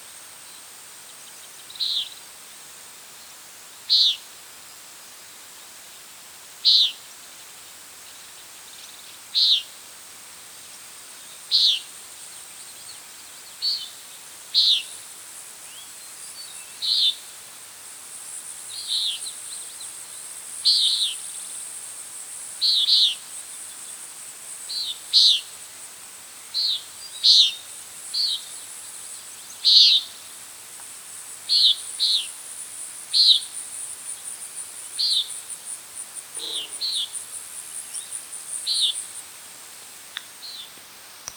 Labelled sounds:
Common Nighthawk (Chordeiles minor)